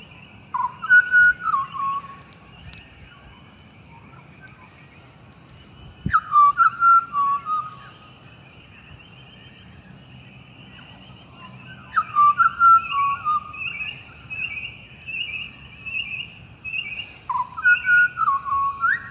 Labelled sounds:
Pied Butcherbird (Cracticus nigrogularis)
- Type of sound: dawn song, song
- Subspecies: nigrogularis
- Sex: male
- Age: adult
- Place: Aspley, Brisbane City, Queensland, Australia
- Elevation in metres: 30
- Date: 2020-09-18 05:10
- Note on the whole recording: pre-dawn song (different, but nearby, bird to that in XC589421, with very different song); electronic noise heard at 0:51